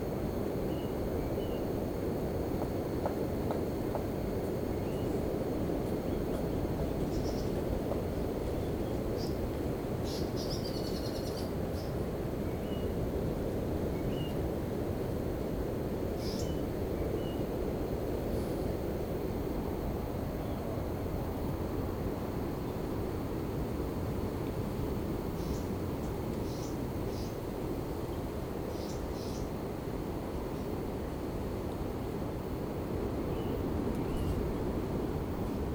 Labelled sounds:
Melanesian Flycatcher (Myiagra caledonica)
- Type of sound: song
- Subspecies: melanura
- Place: Nalvin, Vanuatu
- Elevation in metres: 5
- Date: 2020-12-21 12:23